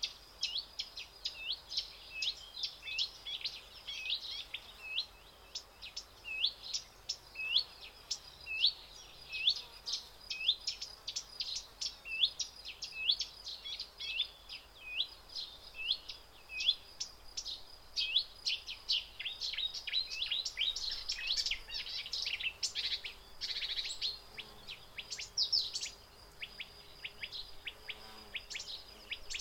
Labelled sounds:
Marsh Warbler (Acrocephalus palustris)
- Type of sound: song